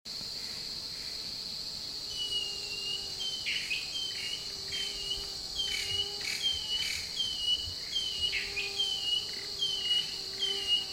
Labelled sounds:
Cinereous Mourner (Laniocera hypopyrra)